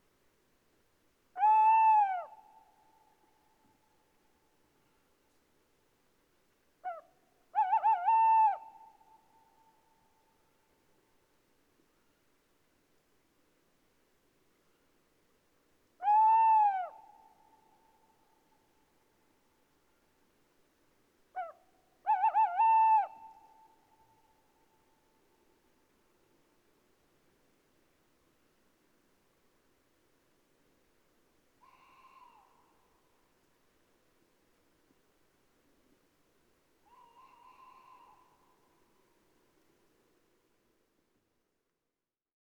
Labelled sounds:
Tawny Owl (Strix aluco)
- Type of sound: song